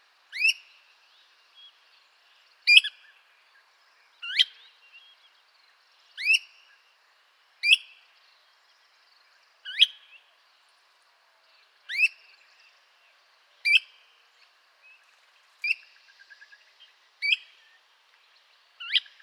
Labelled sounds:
Nutting's Flycatcher (Myiarchus nuttingi)
- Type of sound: dawn song